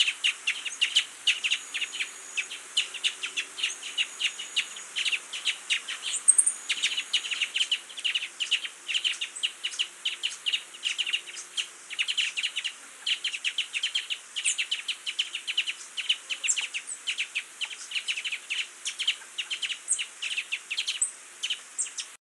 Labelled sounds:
Brazilian Tanager (Ramphocelus bresilia)
- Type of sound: alarm call